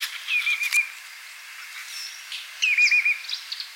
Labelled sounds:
Common Redshank (Tringa totanus)
- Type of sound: call
- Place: L'Alt Empordà (near Castelló d'Empúries), Girona, Catalunya, Spain
- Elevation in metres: 0
- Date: 2016-08-09 06:30
- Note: I think redshank (Tringa totanus)?